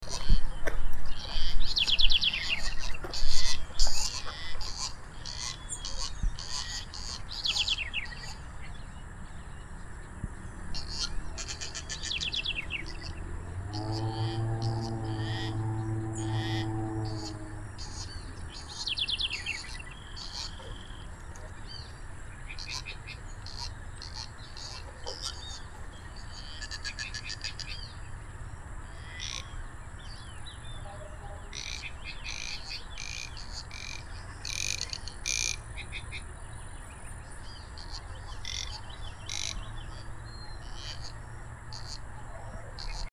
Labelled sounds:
Snail Kite (Rostrhamus sociabilis)
- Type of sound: call
- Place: Botanical Gardens, Georgetown, Demerara-Mahaica, Guyana
- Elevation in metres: 0
- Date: 2022-06-04 08:23